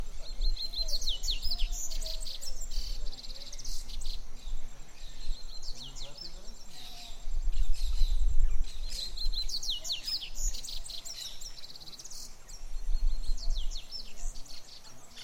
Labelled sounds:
Double-collared Seedeater (Sporophila caerulescens)
- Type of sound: song
- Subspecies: caerulescens
- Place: Fazenda Angelim, Ubatuba SP, Brazil
- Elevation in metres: 60
- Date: 2017-02-10 11:00